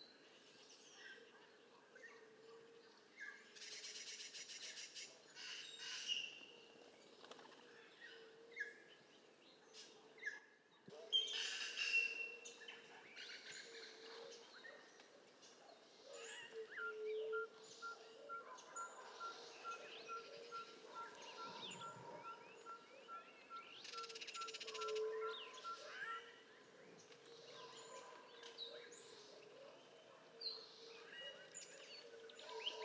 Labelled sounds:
Mexican Cacique (Cassiculus melanicterus)
- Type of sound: call